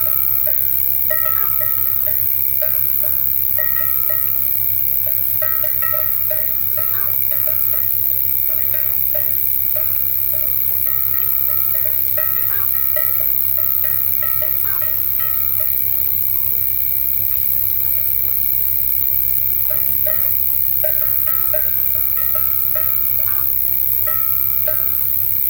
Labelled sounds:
Little Egret (Egretta garzetta)
- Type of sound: nocturnal flight call
- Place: Sare, Pyrénées-Atlantiques, Nouvelle-Aquitaine, France
- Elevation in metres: 440
- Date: 2021-09-11 03:29